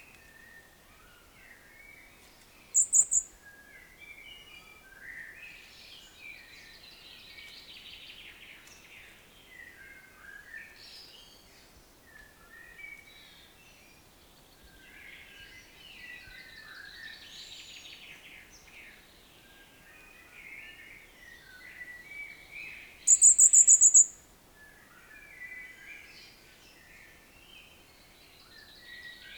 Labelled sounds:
Goldcrest (Regulus regulus)
- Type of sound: call